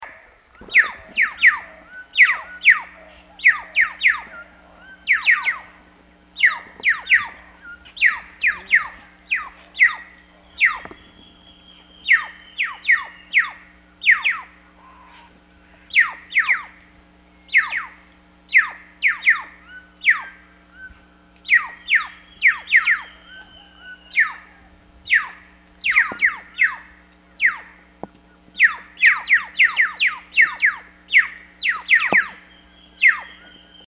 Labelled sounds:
Azure-naped Jay (Cyanocorax heilprini)
- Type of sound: call
- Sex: female, male
- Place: Canutama, Amazonas, Brazil
- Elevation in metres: 90
- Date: 2018-07-08 07:30